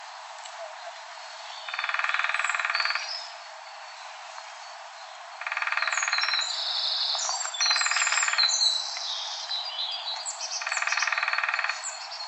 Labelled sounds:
Lesser Spotted Woodpecker (Dryobates minor)
- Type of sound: drumming
- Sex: female
- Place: Gothenburg, Gothenburg Municipality, Västra Götalands län, Sweden
- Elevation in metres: 40
- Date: 2022-04-16 07:40